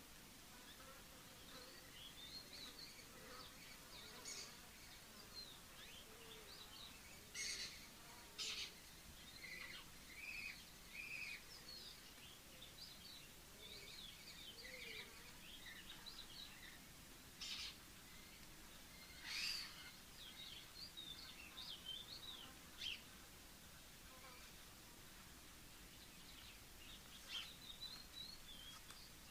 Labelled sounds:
Lesser Kestrel (Falco naumanni)